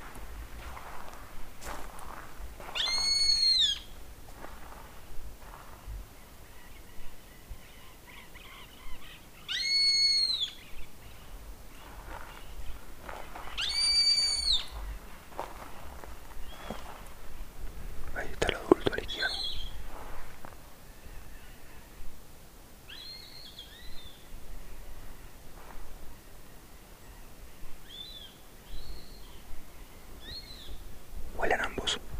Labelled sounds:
White-throated Hawk (Buteo albigula)
- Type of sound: call